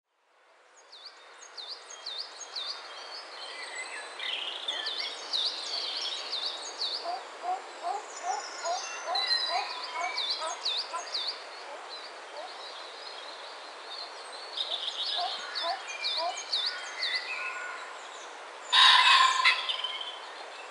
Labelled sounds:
Common Pheasant (Phasianus colchicus)
- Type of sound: call, song
- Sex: male
- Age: adult
- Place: Shirley Park, Derbyshire, England, United Kingdom
- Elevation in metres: 120
- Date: 2021-04-02 14:00